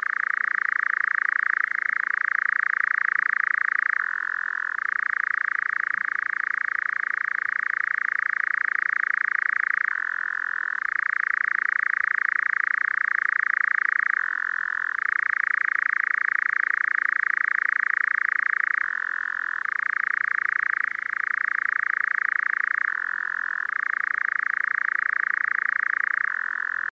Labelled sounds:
European Nightjar (Caprimulgus europaeus)
- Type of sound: song